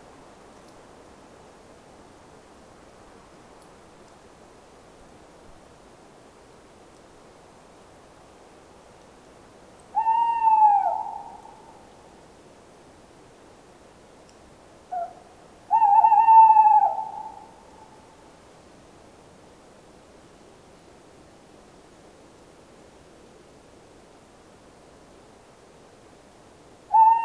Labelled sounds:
Tawny Owl (Strix aluco)